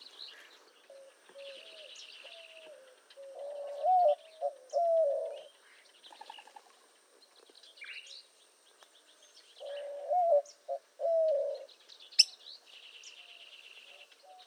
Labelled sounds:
White-winged Dove (Zenaida asiatica)
- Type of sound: song